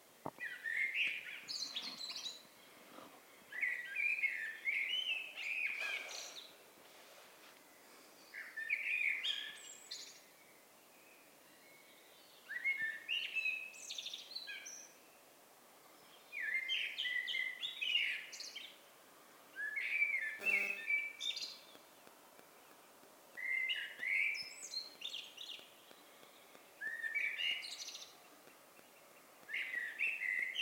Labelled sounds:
Common Blackbird (Turdus merula)
- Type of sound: song